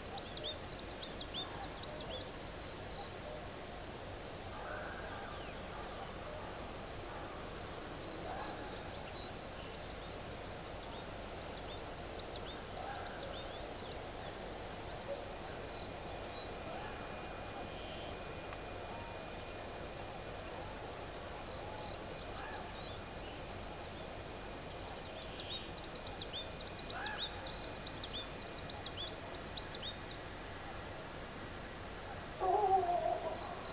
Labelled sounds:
Common Chiffchaff (Phylloscopus collybita)